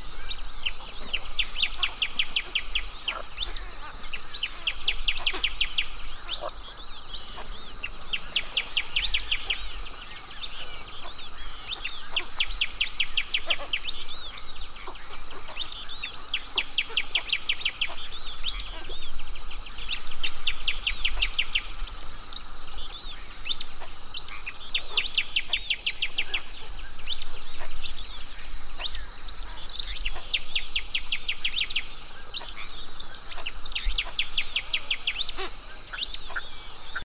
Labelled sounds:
Social Flycatcher (Myiozetetes similis)
- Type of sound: dawn song